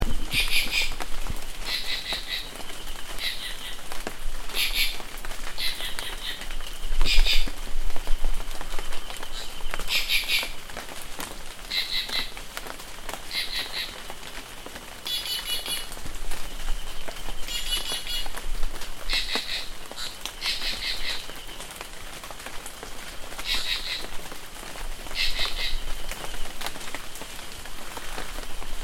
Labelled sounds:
Inca Jay (Cyanocorax yncas)
- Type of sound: song
- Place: Heliconia, Antioquia, Colombia
- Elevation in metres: 1900
- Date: 2017-06-28 07:30
- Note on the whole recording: I saw a group of three individuals actively foraging at understory especially near fruiting trees of Ocotea sp and Miconia sp. They were closely to the O.columbiana group. Recording distance was 5 meters